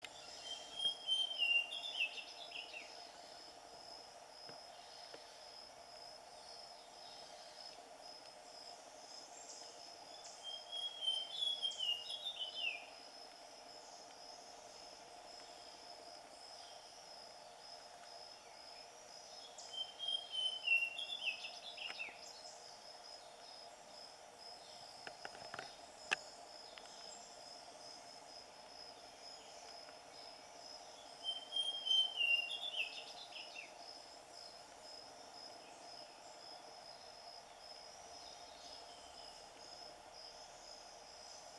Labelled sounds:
Blue-black Grosbeak (Cyanoloxia cyanoides)
- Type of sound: song
- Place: Libano, Tolima, Colombia
- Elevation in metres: 1400
- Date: 2014-10-03 07:30